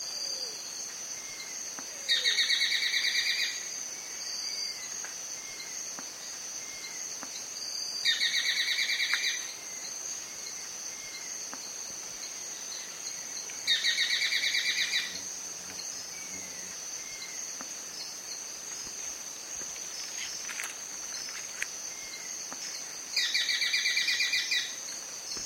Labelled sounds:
Johannes's Tody-Tyrant (Hemitriccus iohannis)
- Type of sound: call
- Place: Vargas Guerra, Morona-Santiago, Ecuador
- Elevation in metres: 200
- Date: 2015-05-07 07:00
- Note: Second known population in Ecuador found here today! Three territories along a one kilometer strectch of road. This was the first. A large scrubby marshy area with a 30 m wide woodland between the marsh and the main road. A poor picture was taken of this bird